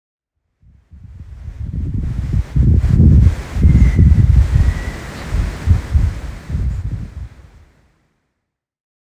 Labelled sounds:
Little Tinamou (Crypturellus soui)
- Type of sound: call
- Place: Canal Principal, Juchitán de Zaragoza, Oaxaca, Mexico
- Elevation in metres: 70
- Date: 2022-11-23 9:39
- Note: Possible Little Tinamou - comments welcomed. Bird was at the end of the trail near a cliff and water in thick primary forest. It was windy and water running so the recording is terrible